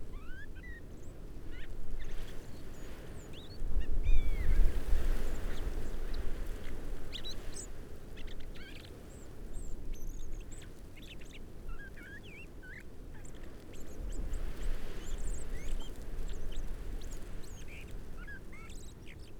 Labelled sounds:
Common Blackbird (Turdus merula)